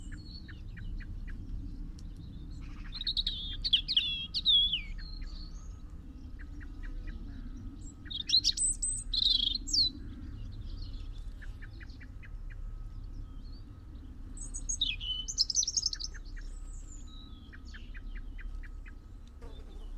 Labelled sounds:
European Robin (Erithacus rubecula)
- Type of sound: song
- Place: Ballymoney, Wexford, County Wexford, Ireland
- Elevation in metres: 40
- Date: 2022-08-25 09:00